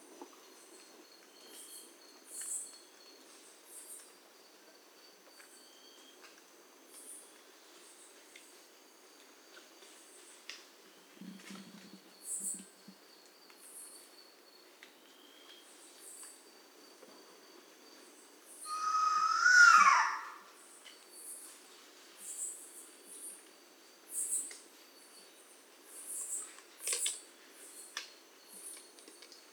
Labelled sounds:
Brown Wood Owl (Strix leptogrammica)
- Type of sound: call